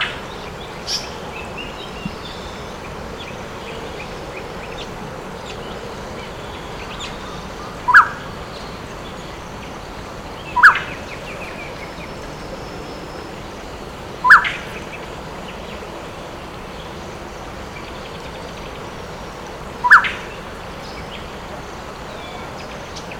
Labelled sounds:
Yellow-crowned Gonolek (Laniarius barbarus)
- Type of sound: song